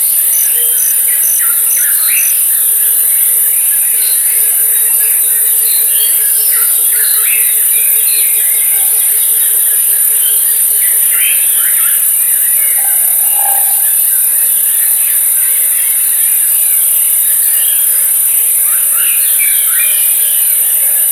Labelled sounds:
African Broadbill (Smithornis capensis)
- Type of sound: song